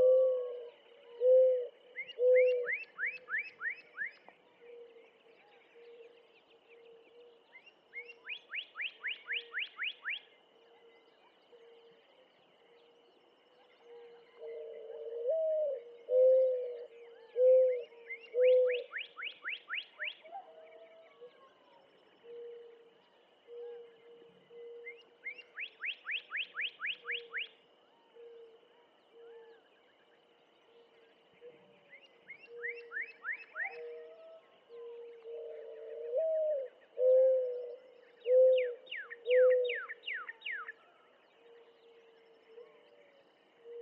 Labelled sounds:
Mourning Dove (Zenaida macroura)
- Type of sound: song